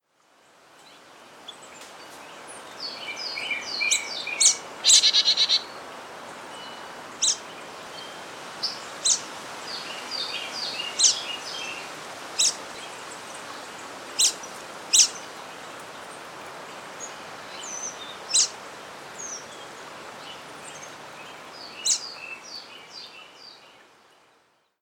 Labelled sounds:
Brown-headed Nuthatch (Sitta pusilla)
- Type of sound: alarm call
- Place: Skidaway Island, Chatham County, GA USA, United States
- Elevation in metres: 0
- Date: 2019-06-17 16:30
- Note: This bird is reacting to a furry wimd cover over a microphone near my feeders. This inanimate object caused alarm among several ordinary garden birds